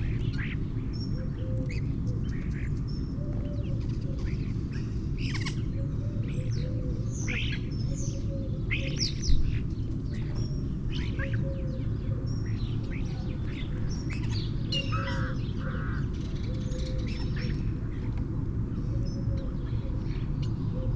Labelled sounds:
Common Starling (Sturnus vulgaris)